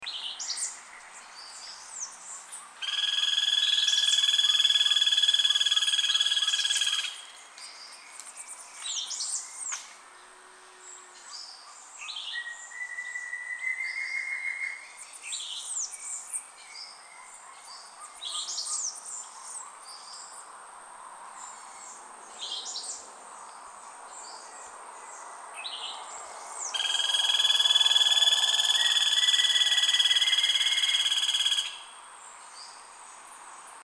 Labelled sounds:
Golden-olive Woodpecker (Colaptes rubiginosus)
- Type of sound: song
- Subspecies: coloratus
- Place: 4 km southwest of La Joya de Santa María, Oaxaca, Mexico
- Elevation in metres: 190
- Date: 2015-04-01 16:01